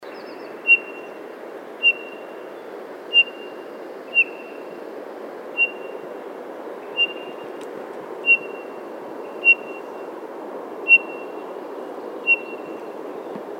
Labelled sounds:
Townsend's Solitaire (Myadestes townsendi)
- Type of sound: call, song
- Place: Widow Valley Rd, Modoc County, California, United States
- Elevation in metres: 1400
- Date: 2018-06-18 12:43